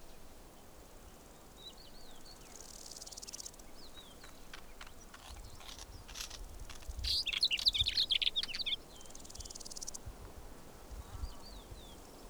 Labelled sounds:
Northern Wheatear (Oenanthe oenanthe)
- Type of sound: song